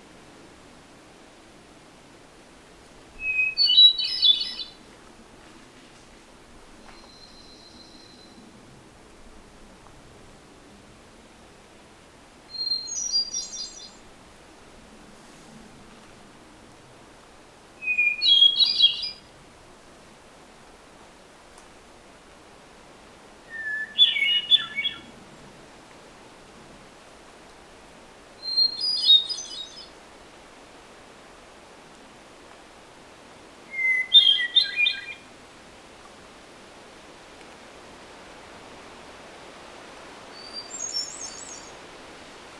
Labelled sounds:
Hermit Thrush (Catharus guttatus)
- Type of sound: song